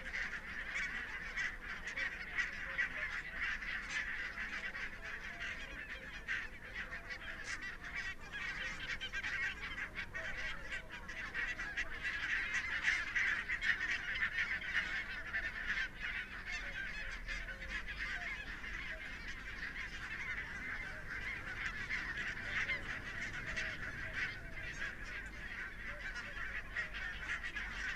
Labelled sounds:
Barnacle Goose (Branta leucopsis)